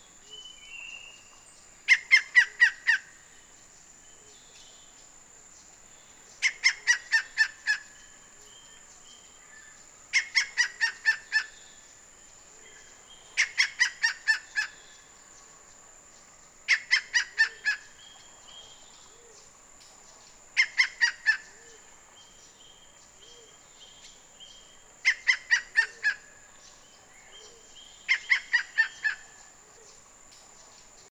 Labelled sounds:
Great-billed Kingfisher (Pelargopsis melanorhyncha)
- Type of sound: call